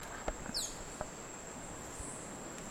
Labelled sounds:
White-whiskered Hermit (Phaethornis yaruqui)
- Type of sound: flight call
- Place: La Chocoana, Guachalito, Nuquí, Chocó, Colombia
- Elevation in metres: 30
- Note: In forest